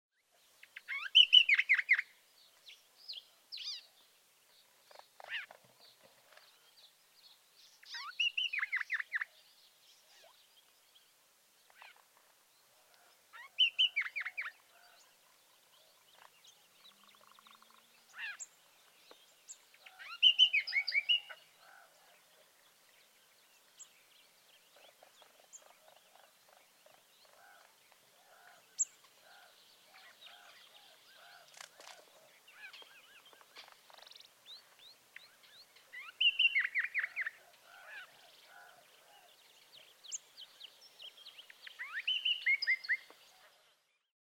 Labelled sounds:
Layard's Warbler (Curruca layardi)
- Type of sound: song
- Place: Akkerendam NR, Calvinia, Northern Cape, South Africa
- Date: 2017-09-22 09:00